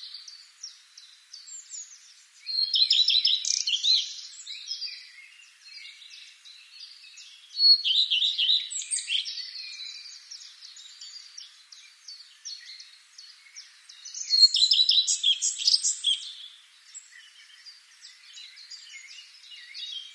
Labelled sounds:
Common Redstart (Phoenicurus phoenicurus)